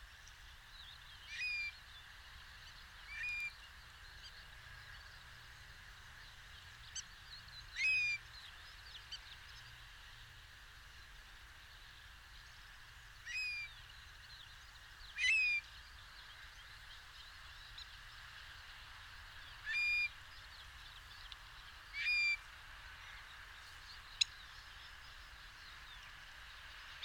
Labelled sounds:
Eurasian Stone-curlew (Burhinus oedicnemus)